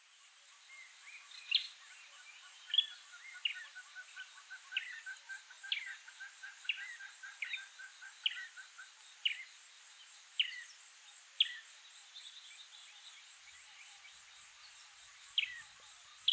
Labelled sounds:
Singing Cisticola (Cisticola cantans)
- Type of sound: song
- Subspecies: swanzii
- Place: Forêt de Sangako, Toubacouta, Senegal
- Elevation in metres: 20
- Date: 2017-06-19 07:30